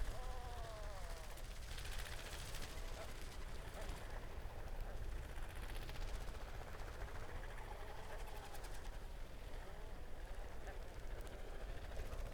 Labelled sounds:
Atlantic Puffin (Fratercula arctica)